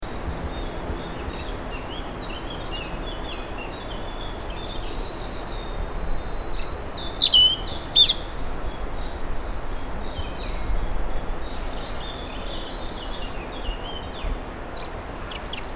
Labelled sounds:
European Robin (Erithacus rubecula)
- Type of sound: song
- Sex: male
- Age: adult
- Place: Tournefeuille, Haute-Garonne, Occitanie, France
- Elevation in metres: 160
- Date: 2021-04-22 10:00